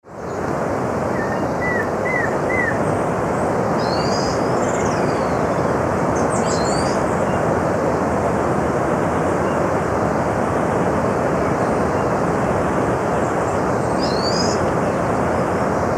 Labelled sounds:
Masked Trogon (Trogon personatus)
- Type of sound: song
- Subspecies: temperatus
- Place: Napo: 4.5 km below Oyacachi, Ecuador
- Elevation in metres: 3350
- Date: 1996-01-11 6:30